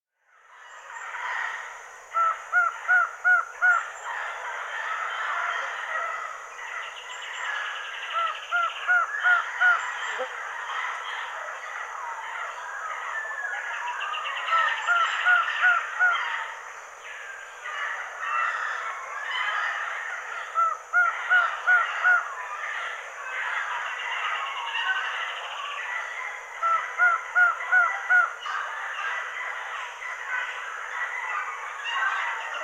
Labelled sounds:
White-shouldered Antshrike (Thamnophilus aethiops)
- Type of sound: song
- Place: Lower Rio Caura area, Bolivar 50 -, Venezuela
- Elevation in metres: 100
- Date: 1997-03-26 08:00